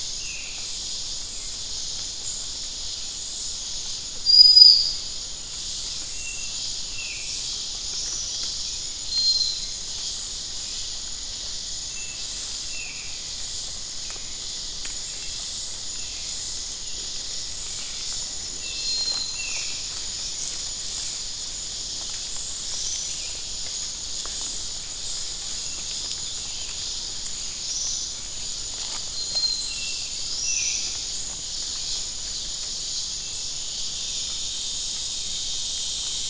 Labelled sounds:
Berlepsch's Tinamou (Crypturellus berlepschi)
- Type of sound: song